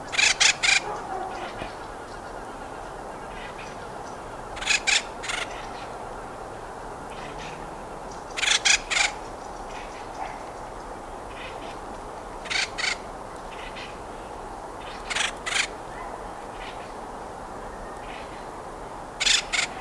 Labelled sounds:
Acorn Woodpecker (Melanerpes formicivorus)
- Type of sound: call
- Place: American River Parkway (East of Watt), Sacramento, Sacramento County, California, United States
- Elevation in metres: 10
- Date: 2016-12-25 17:00